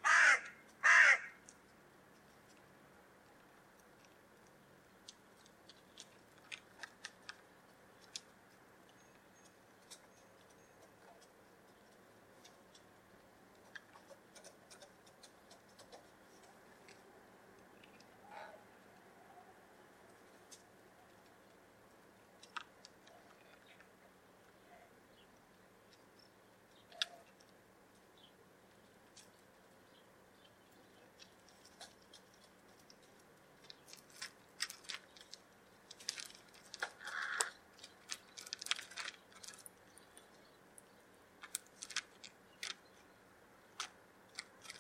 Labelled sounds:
Hooded Crow (Corvus cornix)